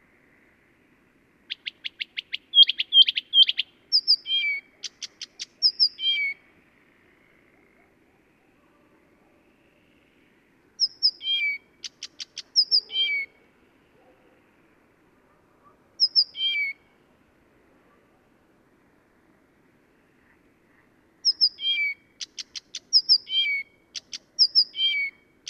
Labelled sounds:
Blyth's Reed Warbler (Acrocephalus dumetorum)
- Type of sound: song